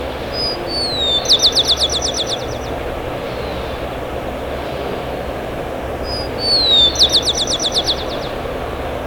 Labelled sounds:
Rufous-collared Sparrow (Zonotrichia capensis)
- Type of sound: song
- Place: Downtown San Jose (San Rafael), Costa Rica
- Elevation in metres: 900
- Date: 1990-08-12 05:30